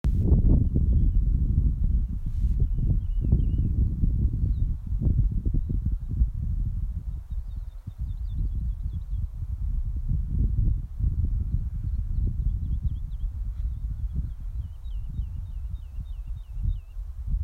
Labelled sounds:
Woodlark (Lullula arborea)
- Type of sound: song
- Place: Sejs Hede, Silkeborg Municipality, Central Denmark Region, Denmark
- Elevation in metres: 40
- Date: 2019-03-20 16:00